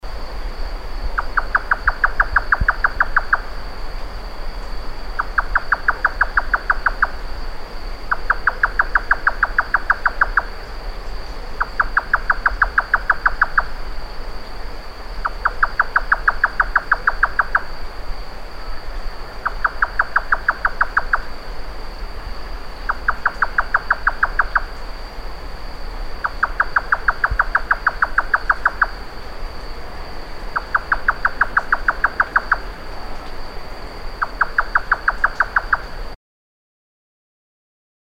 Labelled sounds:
Grey Nightjar (Caprimulgus jotaka)
- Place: Paro, Bhutan
- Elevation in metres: 2400
- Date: 2010-01-05